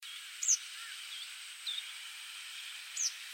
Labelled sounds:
Eastern Yellow Wagtail (Motacilla tschutschensis)
- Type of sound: flight call
- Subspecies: tschutschensis
- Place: Kin, Okinawa, Japan
- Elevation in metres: 10
- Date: 2014-08-30 08:30
- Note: flyover